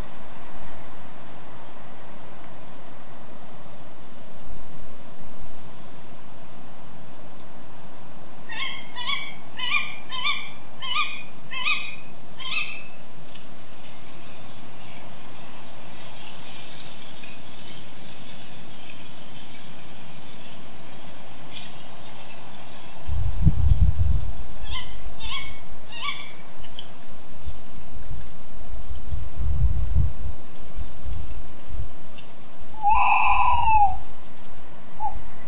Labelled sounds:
Tawny Owl (Strix aluco)